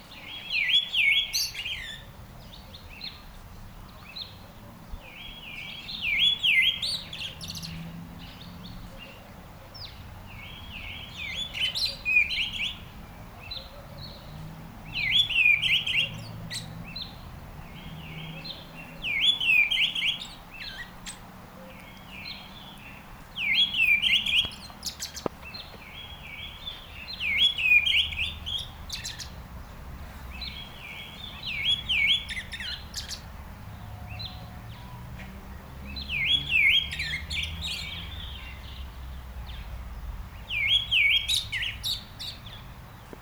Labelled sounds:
Karoo Thrush (Turdus smithi)
- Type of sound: song